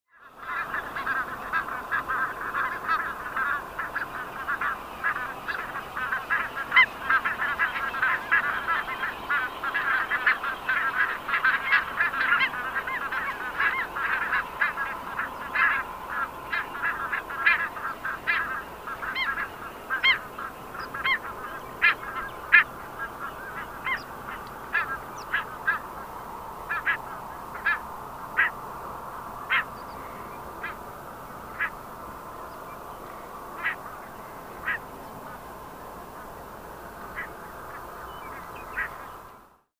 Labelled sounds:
Ross's Goose (Anser rossii)
- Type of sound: flight call
- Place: Vendel Road, Salton Sea NWR, Brawley, Imperial County, California, United States
- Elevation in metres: -70
- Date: 2018-01-30 09:45
- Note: 75 in flight